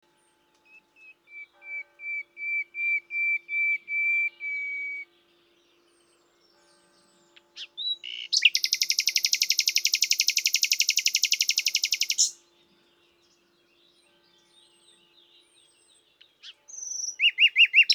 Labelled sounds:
Common Nightingale (Luscinia megarhynchos)
- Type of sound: song
- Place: Saint-Joseph-de-Rivière, Isère, Auvergne-Rhône-Alpes, France
- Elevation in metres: 400
- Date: 2017-05-08 10:00